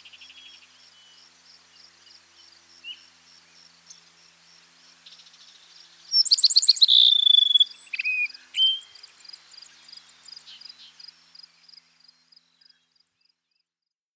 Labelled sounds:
Cassin's Sparrow (Peucaea cassinii)
- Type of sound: song